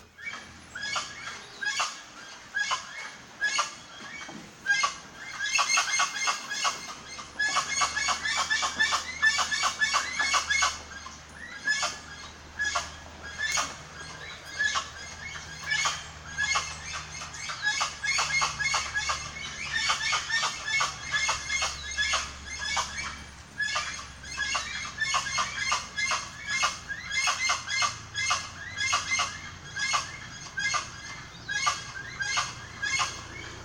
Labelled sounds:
Grey-headed Chachalaca (Ortalis cinereiceps)
- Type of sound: song
- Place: El Valle de Antón, Coclé Province, Panama
- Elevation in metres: 600
- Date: 2021-05-20 16:24
- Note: Had to cut the recording because a vehicle drove past